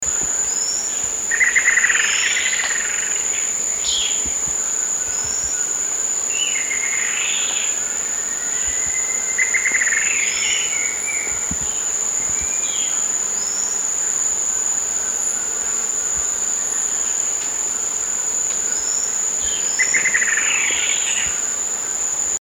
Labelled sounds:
Rusty-winged Antwren (Herpsilochmus frater)
- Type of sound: song
- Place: Amajari, State of Roraima, Brazil
- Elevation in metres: 130
- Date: 2019-02-02 07:30